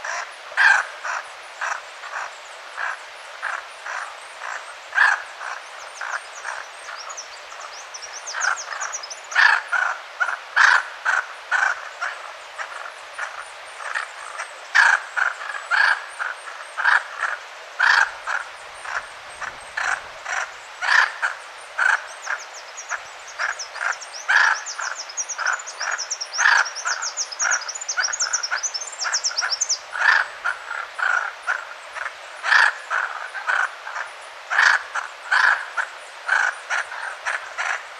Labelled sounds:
Blue-banded Toucanet (Aulacorhynchus coeruleicinctis)
- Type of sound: song